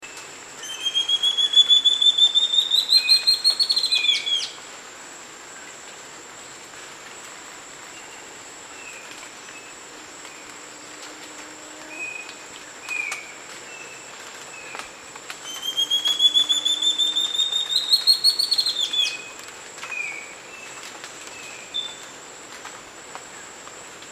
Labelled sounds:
Ocellated Antbird (Phaenostictus mcleannani)
- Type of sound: song
- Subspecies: mcleannani
- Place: Ecolodge El Almejal, Colombia
- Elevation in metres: 100
- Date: 2013-06-13 07:17
- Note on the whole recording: One bird responding vigorously to playback. No ants were seen nearby. Link to photo of the same bird in this recording